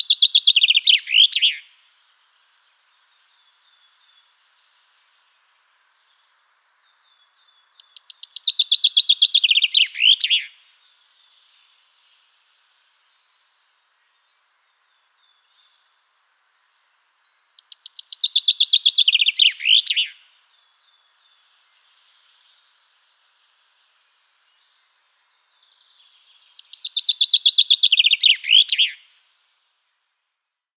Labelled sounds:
Common Chaffinch (Fringilla coelebs)
- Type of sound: song